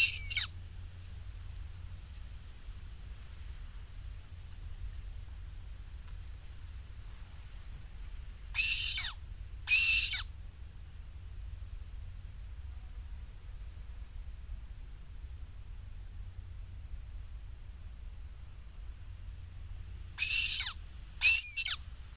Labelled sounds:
Montagu's Harrier (Circus pygargus)
- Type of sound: call